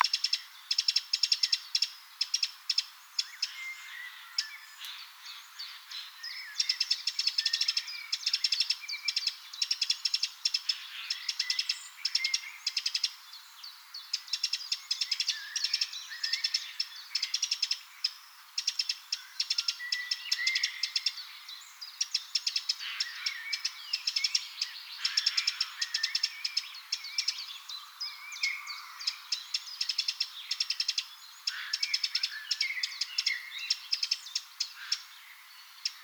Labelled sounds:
Eurasian Wren (Troglodytes troglodytes)
- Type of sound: alarm call
- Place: Brandenburg (near Zehdenick), Brandenburg, Germany
- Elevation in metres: 50
- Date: 2017-04-08 16:15